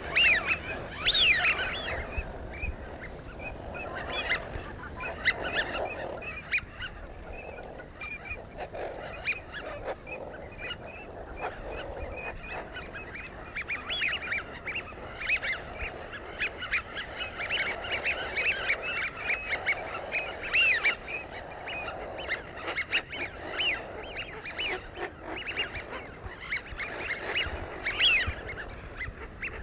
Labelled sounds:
Eurasian Wigeon (Mareca penelope)